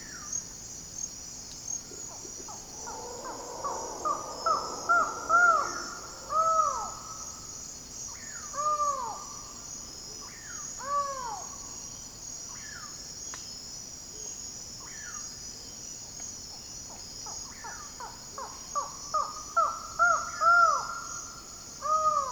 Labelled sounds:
Collared Forest Falcon (Micrastur semitorquatus)
- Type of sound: duet